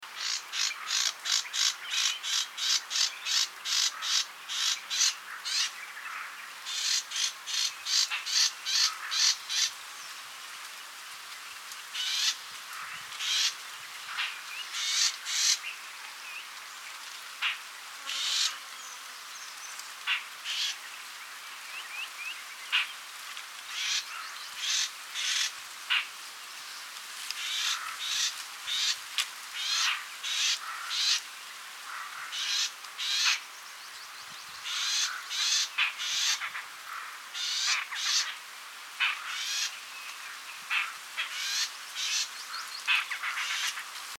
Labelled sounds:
Jungle Babbler (Argya striata)
- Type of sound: call
- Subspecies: malabarica
- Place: Nr Munnar (not exact location) Kannan Devan Hills, Idukki, Kerala, India
- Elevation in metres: 1500
- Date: 2016-02-04 11:38